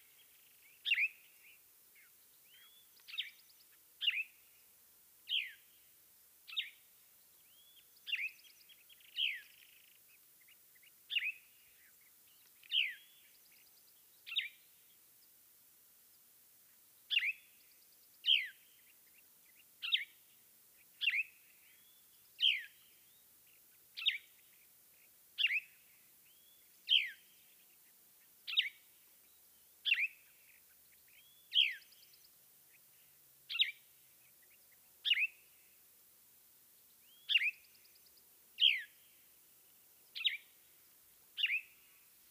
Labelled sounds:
Grey Vireo (Vireo vicinior)
- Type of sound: song